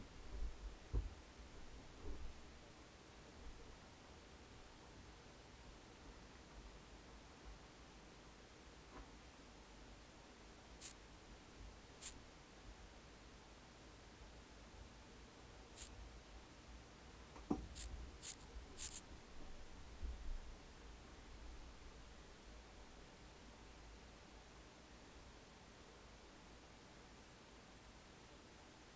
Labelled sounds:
Corsican Grasshopper (Chorthippus corsicus)
- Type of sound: calling song
- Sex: male
- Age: adult
- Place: Corsica, Col de Vergio, 28VII2006, France
- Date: 2006-08-27 08:04
- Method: studio recording
- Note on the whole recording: male A, with female